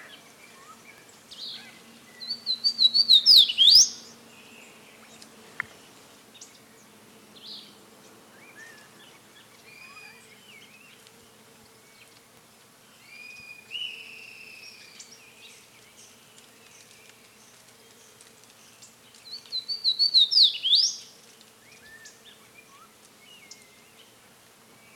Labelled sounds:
Fan-tailed Warbler (Basileuterus lachrymosus)
- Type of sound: song